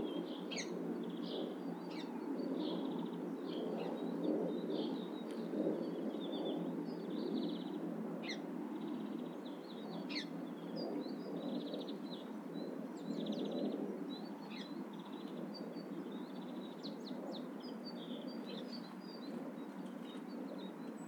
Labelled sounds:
House Sparrow (Passer domesticus)
- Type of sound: call